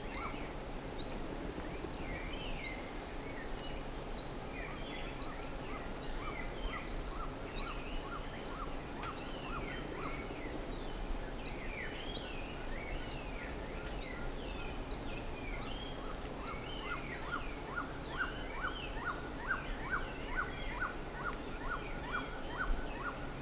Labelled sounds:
Andean Guan (Penelope montagnii)
- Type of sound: call